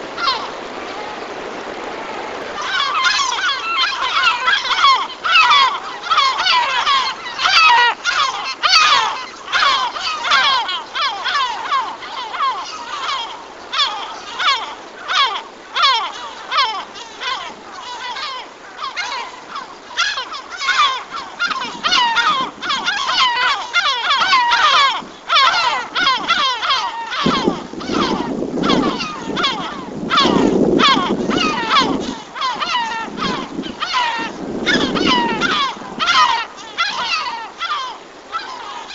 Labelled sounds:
Yellow-legged Gull (Larus michahellis)